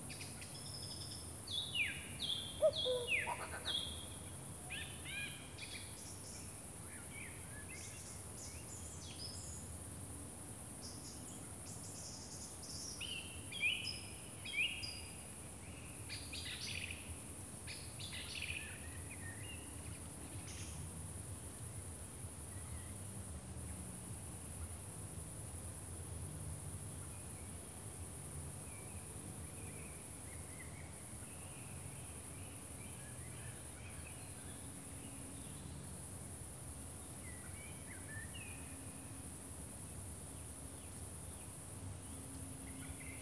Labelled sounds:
Common Cuckoo (Cuculus canorus)